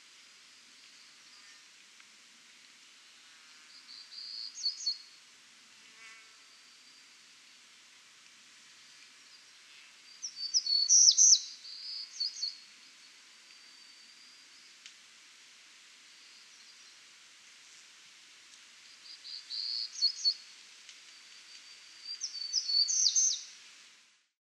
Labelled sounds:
Townsend's Warbler (Setophaga townsendi)
- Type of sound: song